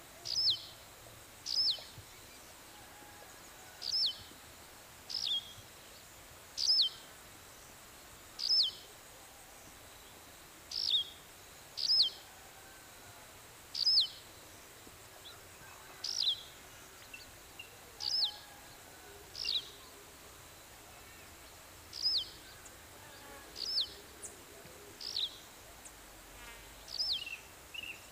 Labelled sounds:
Madagascar Wagtail (Motacilla flaviventris)
- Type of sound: call
- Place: Mahajanga airport lake, Madagascar
- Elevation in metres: 10
- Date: 2023-08-05 08:30